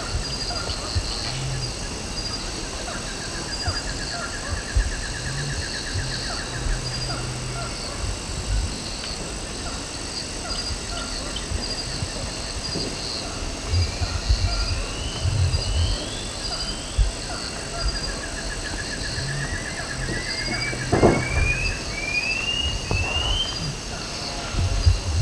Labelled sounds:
Red-throated Piping Guan (Pipile cujubi)
- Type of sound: song